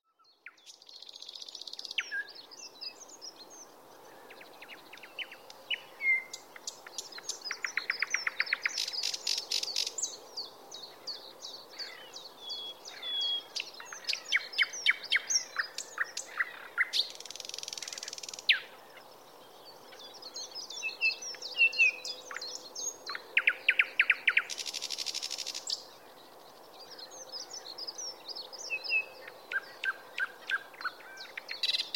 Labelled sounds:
Thrush Nightingale (Luscinia luscinia)
- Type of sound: song
- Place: Ilmatsalu, Tähtvere Parish, Tartu maakond, Estonia
- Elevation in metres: 30
- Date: 2017-05-15 06:00